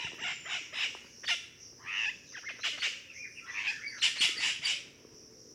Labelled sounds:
Yucatan Amazon (Amazona xantholora)
- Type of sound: call
- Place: S of Cozumel town, Cozumel Is., Quintana Roo, Mexico
- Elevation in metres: 10
- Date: 2016-08-12 08:00